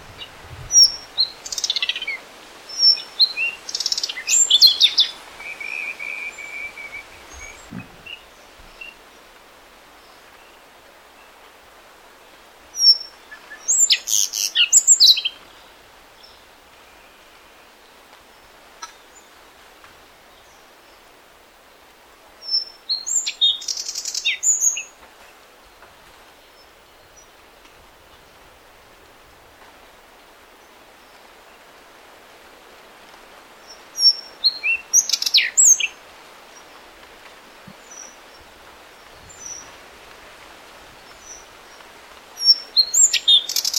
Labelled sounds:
White-bellied Bush Chat (Saxicola gutturalis)